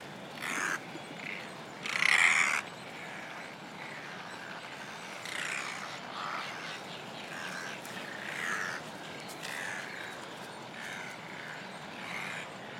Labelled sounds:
Brown Noddy (Anous stolidus)
- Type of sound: nocturnal flight call
- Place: Bird Island, Seychelles
- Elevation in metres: 0
- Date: 2018-09-17 22:00
- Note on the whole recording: birds flying between sea & colony